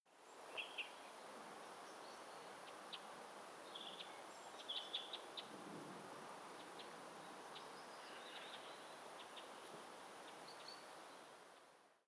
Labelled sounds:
Red Crossbill (Loxia curvirostra)
- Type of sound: flight call
- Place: Elspeet, Nunspeet, Gelderland, Netherlands
- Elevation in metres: 60
- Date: 2015-06-11 07:30
- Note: D-type calls (Phantom-crossbill)